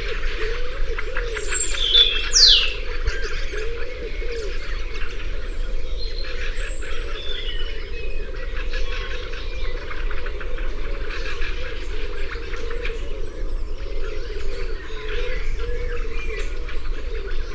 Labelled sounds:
Fieldfare (Turdus pilaris)